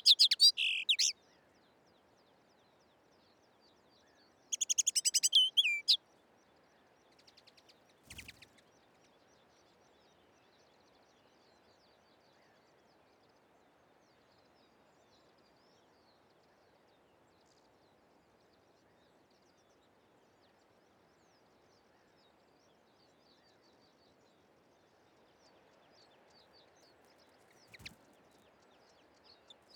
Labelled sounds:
Common Linnet (Linaria cannabina)
- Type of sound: song